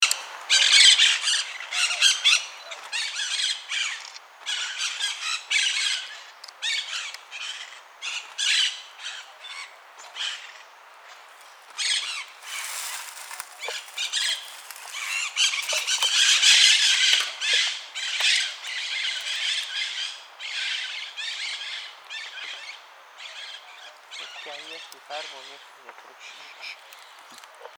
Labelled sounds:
Pacific Parakeet (Psittacara strenuus)
- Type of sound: call
- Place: Rancho San Francisco, above La Concordia, Chiapas, Mexico
- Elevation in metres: 1700
- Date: 2015-03-15 13:57